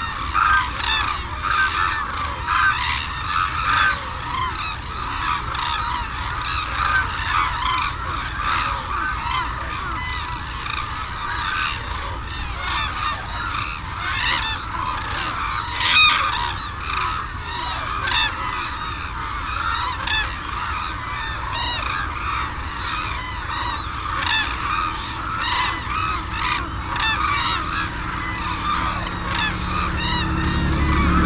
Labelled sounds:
Hooded Crane (Grus monacha)